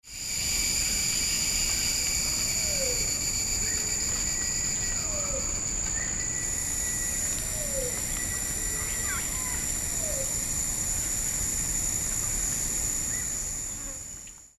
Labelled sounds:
Beautiful Fruit Dove (Ptilinopus pulchellus)
- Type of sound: song
- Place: Upper Strickland, Western Province, Papua New Guinea
- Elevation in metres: 300
- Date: 2008-03-29 10:30